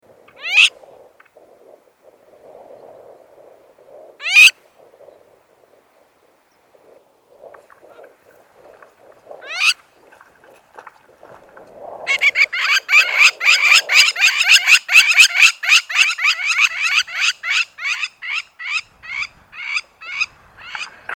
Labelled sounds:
Crowned Lapwing (Vanellus coronatus)
- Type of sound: call
- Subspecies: coronatus
- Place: Liben plains, Oromia, Ethiopia
- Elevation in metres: 1600
- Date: 2015-12-18